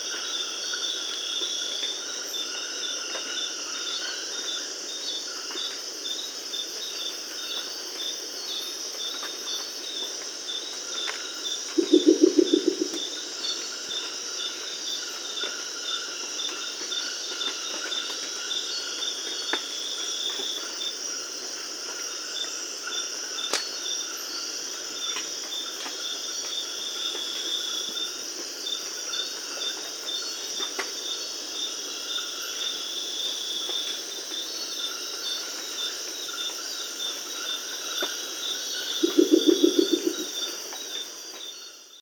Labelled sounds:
Spectacled Owl (Pulsatrix perspicillata)
- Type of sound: song